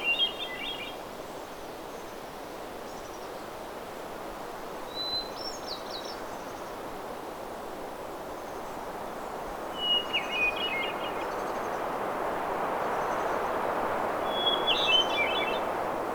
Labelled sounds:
Hermit Thrush (Catharus guttatus)
- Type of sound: song